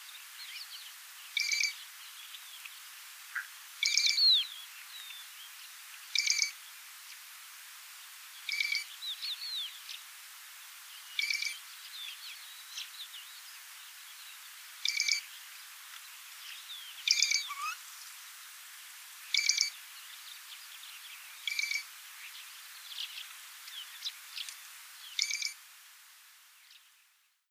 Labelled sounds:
Steppe Grey Shrike (Lanius pallidirostris)
- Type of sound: call